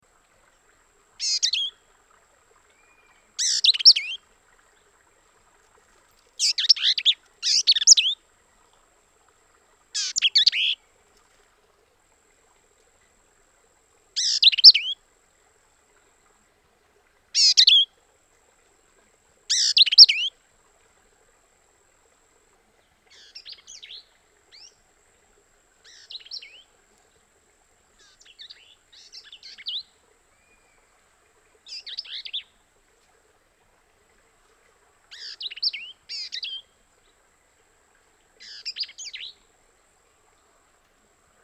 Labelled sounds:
Dwarf Vireo (Vireo nelsoni)
- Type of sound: song
- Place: Hwy 175 Oaxaca to Tuxtepec route, Oaxaca, Mexico
- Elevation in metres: 1700
- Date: 2013-04-03 18:20
- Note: response to playback of XC129119; while responding the bird would move in close at was more likely to sing from a single perch